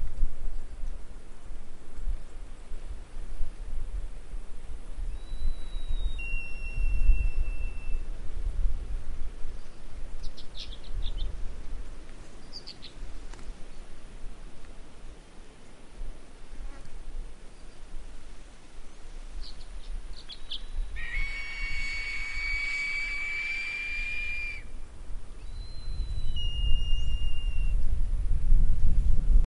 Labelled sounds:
Great Black Hawk (Buteogallus urubitinga)
- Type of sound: call